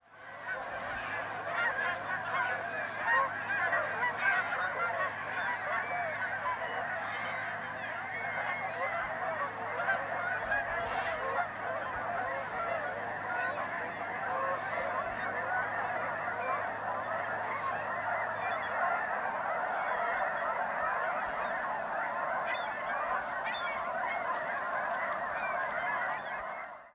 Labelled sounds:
Snow Goose (Anser caerulescens)
- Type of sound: call
- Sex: female, male
- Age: adult, juvenile
- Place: Jumbo Reservoir, Logan Cty, Colorado, United States
- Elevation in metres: 1100
- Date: 2020-11-06 16:00
- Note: Natural vocalizations of 10,000 mixed flock geese sitting on the water